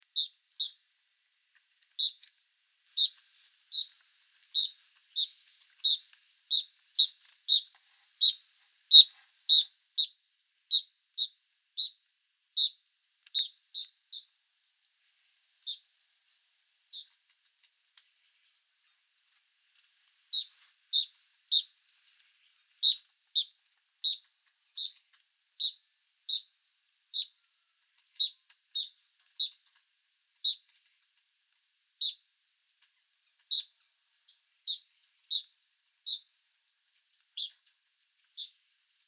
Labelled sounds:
Canyon Wren (Catherpes mexicanus)
- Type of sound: call
- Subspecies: conspersus
- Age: adult
- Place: Portal, Arizona, United States
- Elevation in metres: 1400
- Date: 2020-10-11 07:50
- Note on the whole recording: single wintering bird calling while foraging for insects, mostly looking on tires, suspension, transmission and engine compartment of two vehicles; interval shortened at 1:11